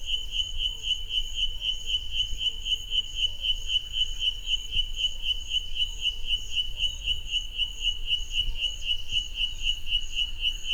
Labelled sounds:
Olive-green Camaroptera (Camaroptera chloronota)
- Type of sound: song